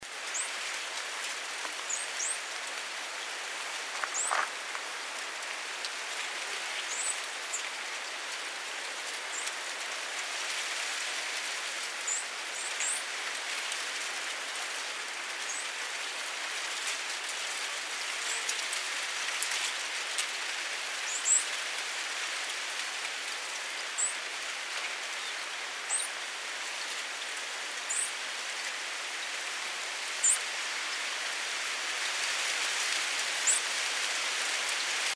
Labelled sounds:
Rusty-bellied Brushfinch (Atlapetes nationi)
- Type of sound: call
- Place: Huarochirí, Lima, Peru
- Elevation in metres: 2800
- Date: 2015-07-16 13:00
- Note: Response to playback from a group of about 6 birds as they moved about in semi-arid montane scrub